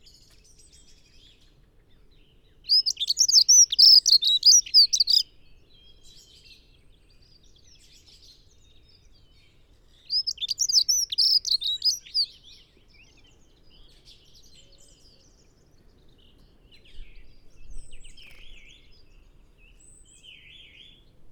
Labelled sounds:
Dunnock (Prunella modularis)
- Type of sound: song
- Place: Ryedale District (near Helperthorpe), North Yorkshire, England, United Kingdom
- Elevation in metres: 80
- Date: 2017-03-02 06:36